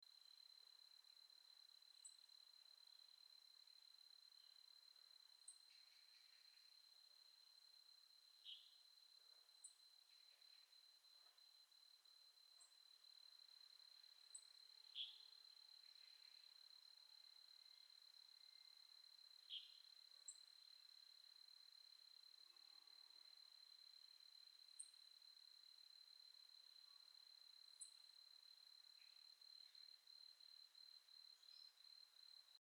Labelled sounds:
Yellow-browed Bunting (Emberiza chrysophrys)
- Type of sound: call
- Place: Yexie, Songjiang, Shanghai, China
- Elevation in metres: 0
- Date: 2020-11-21 09:21